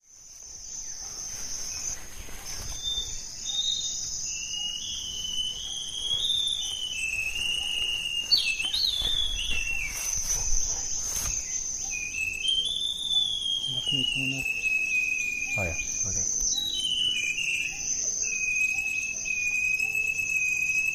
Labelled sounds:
Black Shama (Copsychus cebuensis)
- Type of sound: song
- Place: Cebu City, Cebu, Central Visayas, Philippines
- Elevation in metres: 650
- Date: 2014-07-19 07:00
- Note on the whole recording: Male coming into tape and singing back. Barely seen - in dense shade